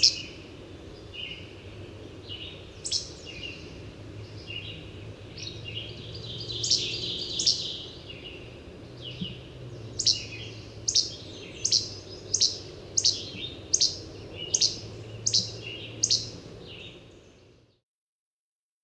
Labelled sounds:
Least Flycatcher (Empidonax minimus)
- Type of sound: song